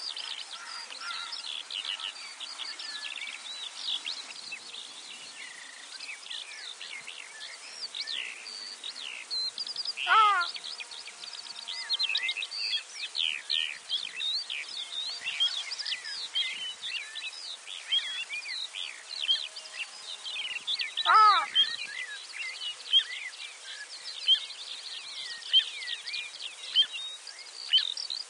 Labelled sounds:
Ruddy Shelduck (Tadorna ferruginea)